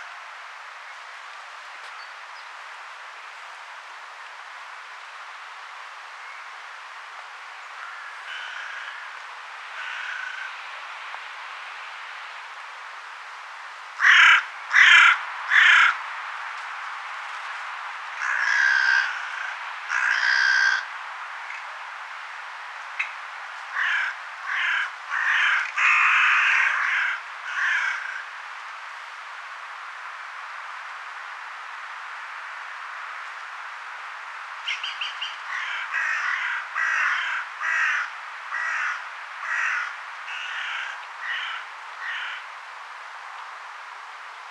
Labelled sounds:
Carrion Crow (Corvus corone)
- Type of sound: call